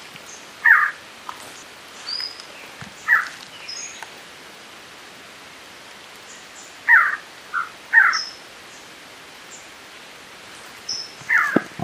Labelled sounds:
Planalto Slaty Antshrike (Thamnophilus pelzelni)
- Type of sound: call, song
- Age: adult
- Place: Goiânia, Goiás, Fazenda Lageado, Brazil
- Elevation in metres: 900
- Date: 2021-06-11 10:57